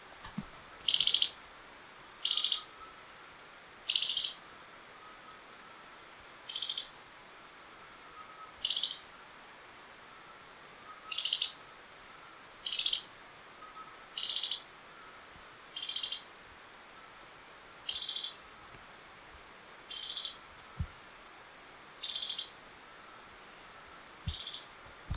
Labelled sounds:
Sharp-tailed Streamcreeper (Lochmias nematura)
- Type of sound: call, song
- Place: Siberia, Santa Cruz, Bolivia
- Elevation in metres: 2600
- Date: 2021-03-15 18:01
- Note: Because it was already dusk so we though we had a Striped Treehunter but Nacho Areta corrected us